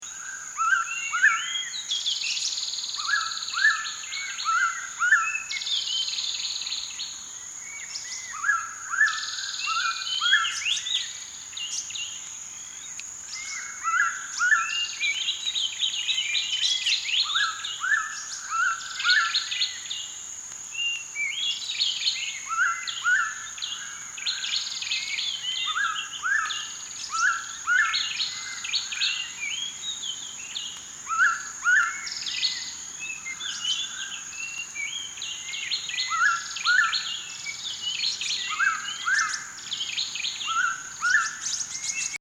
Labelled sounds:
Mangrove Pitta (Pitta megarhyncha)
- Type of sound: song
- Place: Krabi, Thailand
- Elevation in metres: 0